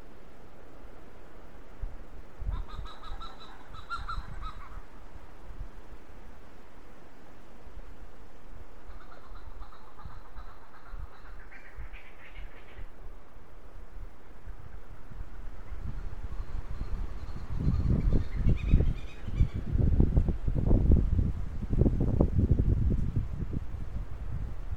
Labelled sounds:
Fluttering Shearwater (Puffinus gavia)
- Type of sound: song